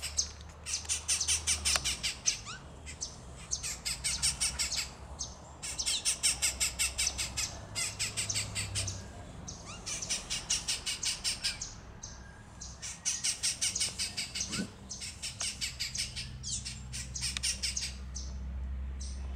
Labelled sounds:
Rufous-backed Wren (Campylorhynchus capistratus)
- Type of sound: alarm call